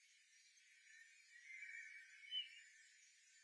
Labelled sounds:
Little Ringed Plover (Charadrius dubius)
- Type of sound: flight call
- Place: Lekkerkerk, Nederlek, Zuid-Holland, Netherlands
- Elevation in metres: -2
- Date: 2019-09-13 22:56